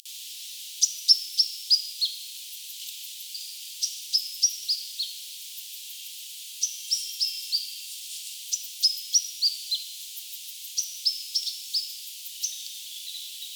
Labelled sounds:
Olive Sunbird (Cyanomitra olivacea)
- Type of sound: call
- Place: KimbozaForestReserve_ArtificalPoint_visit_covered_entire_forest_(222-403m)_Tanzania, Tanzania
- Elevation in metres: 340
- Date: 2021-08-07 10:19
- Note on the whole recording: Pretty sure this is a Olive sunbird, just not typical, but as indicated a somewhat uncertain